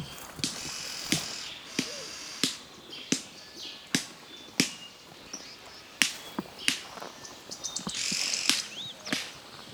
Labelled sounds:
Red-billed Oxpecker (Buphagus erythrorynchus)
- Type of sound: flight call
- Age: adult
- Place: Central Kanyamwa (near MIrogi), Ndhiwa, Homa Bay County, Kenya
- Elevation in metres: 1400
- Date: 2023-05-30 07:00